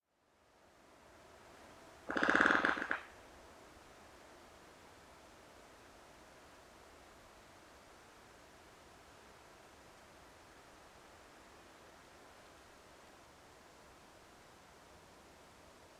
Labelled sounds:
Eurasian Three-toed Woodpecker (Picoides tridactylus)
- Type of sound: drumming
- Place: Överrödå, Umeå, Västerbottens län, Sweden
- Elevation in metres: 280
- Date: 2021-02-26 10:00